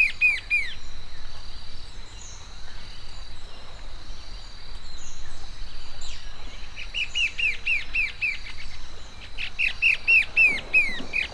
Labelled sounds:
Silvery-flanked Antwren (Myrmotherula luctuosa)